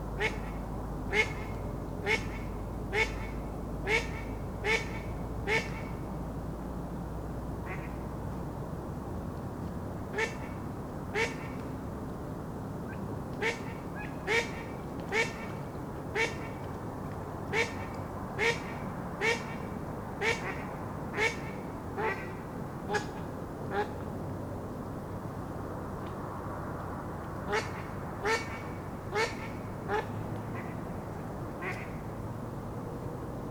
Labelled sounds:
Mallard (Anas platyrhynchos)
- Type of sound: autumn call